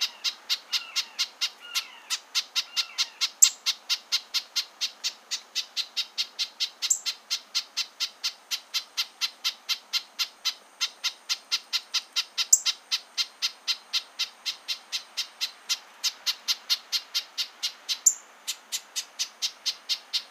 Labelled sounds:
White-eyed Vireo (Vireo griseus)
- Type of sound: alarm call